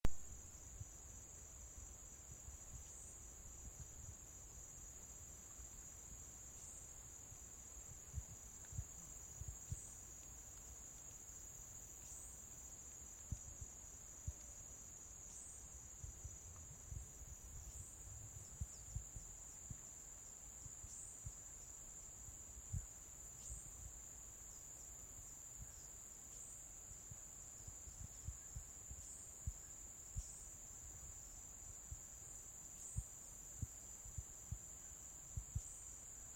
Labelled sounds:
Golden-chested Tanager (Bangsia rothschildi)
- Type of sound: song?
- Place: Esmeraldas: Tesoro Escondido, Ecuador
- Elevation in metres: 480
- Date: 2009-07-26 8:00